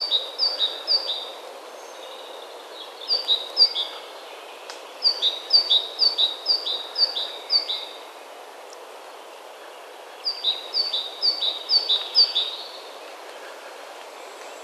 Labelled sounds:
Great Tit (Parus major)
- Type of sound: song
- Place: Augsburg, Haunstetten-Ost, Siebentischwald, Germany
- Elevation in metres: 500
- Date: 2014-05-10 08:00